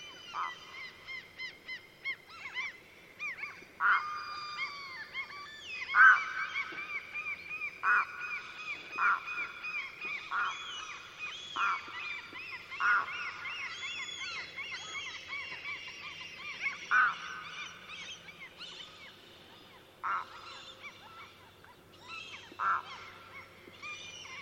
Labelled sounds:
Red-throated Loon (Gavia stellata)